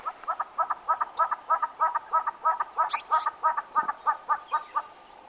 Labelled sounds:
Tanzanian Red-billed Hornbill (Tockus ruahae)
- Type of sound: call
- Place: Manyoni, Singida, Tanzania
- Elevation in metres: 1400
- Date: 2014-07-27 7:35